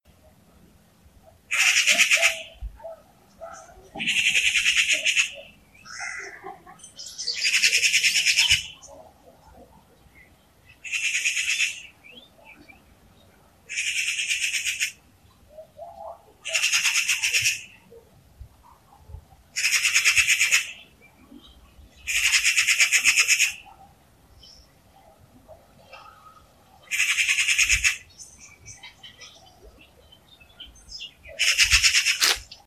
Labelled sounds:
Eurasian Magpie (Pica pica)
- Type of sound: call
- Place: Vallecrosia, Provincia di Imperia, Liguria, Italy
- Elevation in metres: 10
- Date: 2020-04-24 18:54